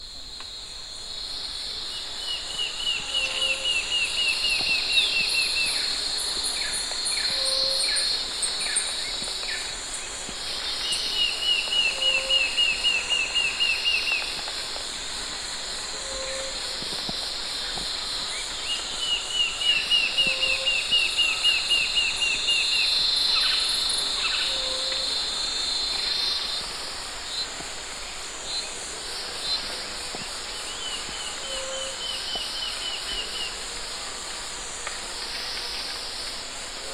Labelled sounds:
Duida Woodcreeper (Lepidocolaptes duidae)
- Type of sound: song
- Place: Lower Rio Caura area, Bolivar, Venezuela
- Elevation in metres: 50
- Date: 1997-03-24 09:00
- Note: ID certainty 100%. (Archiv. tape 57 side A track 4 seq. C)